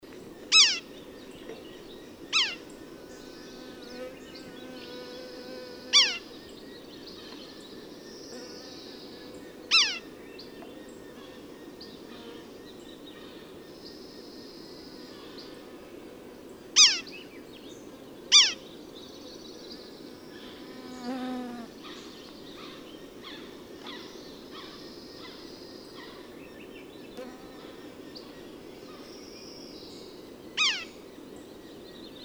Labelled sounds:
Red-naped Sapsucker (Sphyrapicus nuchalis)
- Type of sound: call
- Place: Trout Creek, Wells Gray Provincial Park, British Columbia, Canada
- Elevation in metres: 750
- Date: 2014-06-28 06:44
- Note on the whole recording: 4th recording of this individual; continued calling from the top of a tall dead tree, no obvious reason; another bird calling off to side occasionally and possible audible young in a hole; an accipiter calling earlier (Cooper's Hawk?)